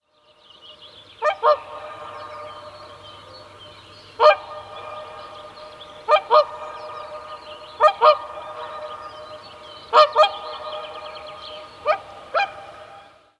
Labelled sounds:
Whooper Swan (Cygnus cygnus)
- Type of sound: alarm call
- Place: Lapinjärvi, Laukaa, Central Finland, Finland
- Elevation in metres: 90
- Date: 2009-05-22 06:00
- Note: Alarm calling at breeding place